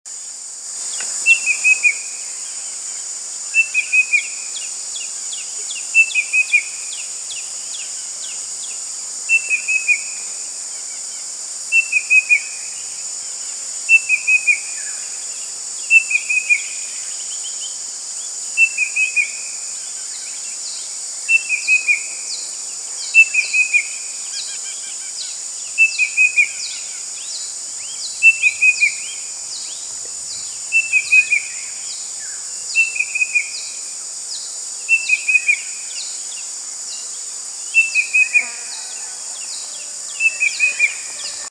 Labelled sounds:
Banded Bay Cuckoo (Cacomantis sonneratii)
- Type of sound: song
- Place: Pakokku, Magway Region, Myanmar
- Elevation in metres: 440
- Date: 2018-04-06 10:30